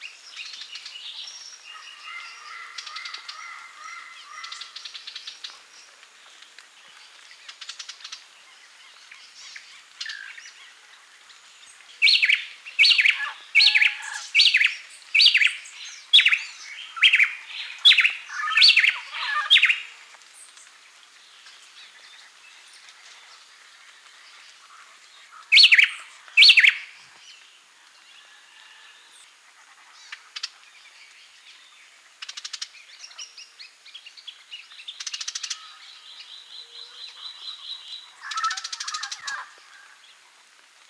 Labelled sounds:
Buff-breasted Wren (Cantorchilus leucotis)